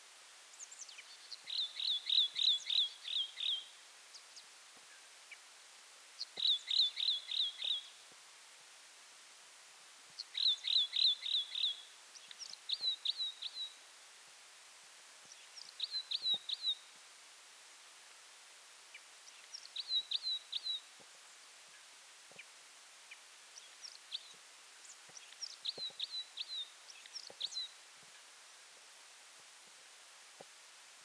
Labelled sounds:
Red Crossbill (Loxia curvirostra)
- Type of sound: alarm call, call, song
- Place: Bellefontaine, Jura, Bourgogne-Franche-Comté, France
- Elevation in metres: 1200
- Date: 2021-01-01 08:00